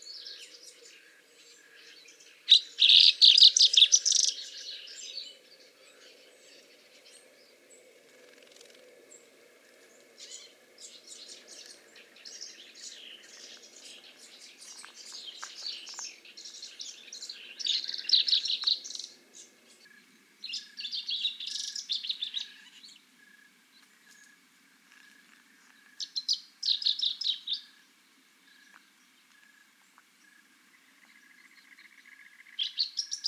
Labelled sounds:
Green-tailed Towhee (Pipilo chlorurus)
- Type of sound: song